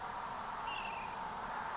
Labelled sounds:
Water Rail (Rallus aquaticus)
- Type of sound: nocturnal flight call
- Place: Arrondissement de Poitiers (near Liniers), Vienne, Nouvelle-Aquitaine, France
- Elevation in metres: 130
- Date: 2022-03-23 23:30